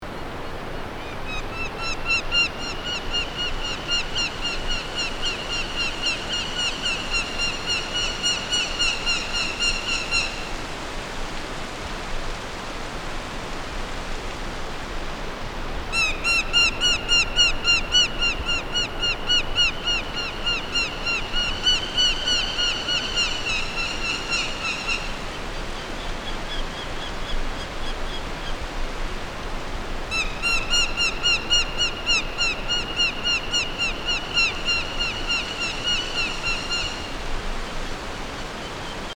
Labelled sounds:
Orange-breasted Falcon (Falco deiroleucus)
- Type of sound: call
- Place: Cerro Roraima, Bolivar, Venezuela
- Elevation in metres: 2450
- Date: 2008-07-03 11:30
- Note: calls from one individual of a trio that was in the same area for a few days. Lots of noise from a waterfall of the top of the tepui in the background